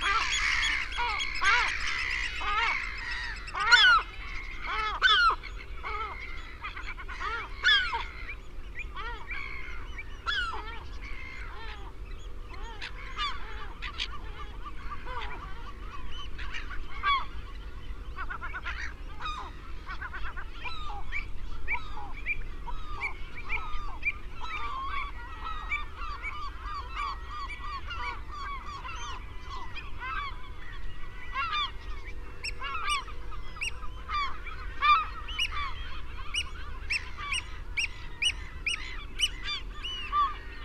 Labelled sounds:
Eurasian Oystercatcher (Haematopus ostralegus)